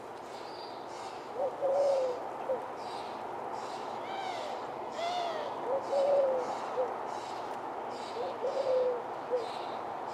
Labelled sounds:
Eurasian Collared Dove (Streptopelia decaocto)